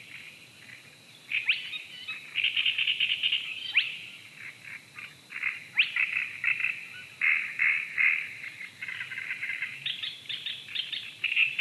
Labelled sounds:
Great Reed Warbler (Acrocephalus arundinaceus)
- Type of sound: song